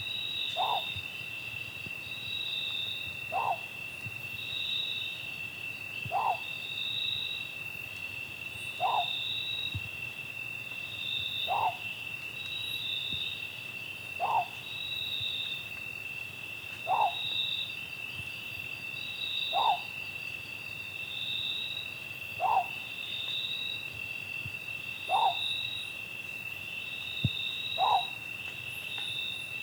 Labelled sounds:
Long-whiskered Owlet (Xenoglaux loweryi)
- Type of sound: song